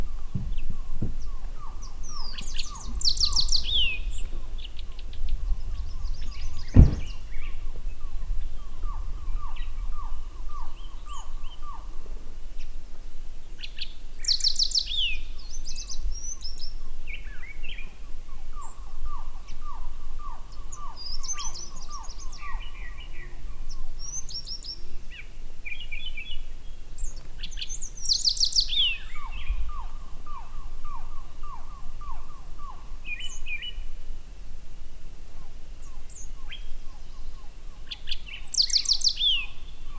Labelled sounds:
Rufous-capped Brushfinch (Atlapetes pileatus)
- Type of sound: song
- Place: La Cumbre, Cerro San Felipe, Oaxaca, Mexico
- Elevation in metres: 2700
- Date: 2007-05-29 07:00